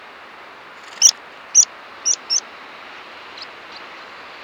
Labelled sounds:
Meadow Pipit (Anthus pratensis)
- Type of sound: flight call
- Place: Île-de-Sein, Finistère, Bretagne, France
- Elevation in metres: 0
- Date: 2019-10-10 09:00